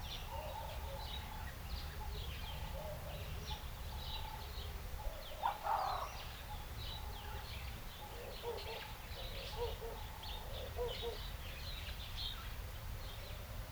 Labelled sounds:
Ring-necked Dove (Streptopelia capicola)
- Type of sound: song